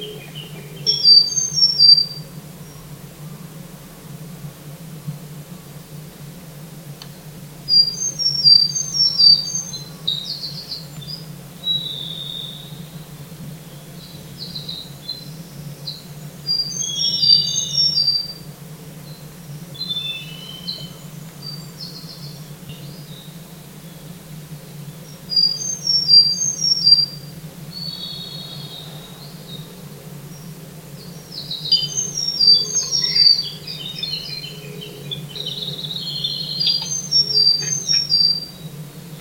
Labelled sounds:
Sakhalin Leaf Warbler (Phylloscopus borealoides)
- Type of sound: song
- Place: Forest west of Lake Onneto, near Nemuro, Hokkaido, Japan
- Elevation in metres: 40
- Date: 2019-06-10 06:00
- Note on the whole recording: In this recording I have removed the loud male song so as to enable amplification of the softer adult female bird song or calls. The main call made by the female is a high frequency whistle that is often made in three notes that last 2-3 seconds. These calls are repeated every 4-6 seconds. Occasionally, just after the whistles, she gives a soft rattle song, very much like the male’s, but it very is hard to appreciate without amplification